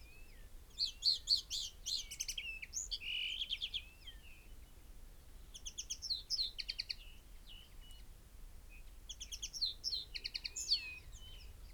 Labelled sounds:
Common Linnet (Linaria cannabina)
- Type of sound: song